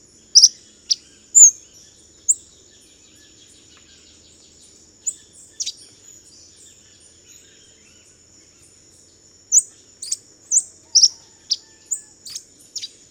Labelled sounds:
Scaly-breasted Hummingbird (Phaeochroa cuvierii)
- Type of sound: song